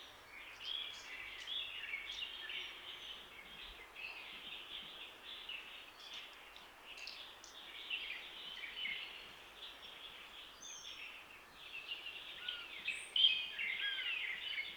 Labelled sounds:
Eastern Buzzard (Buteo japonicus)
- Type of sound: call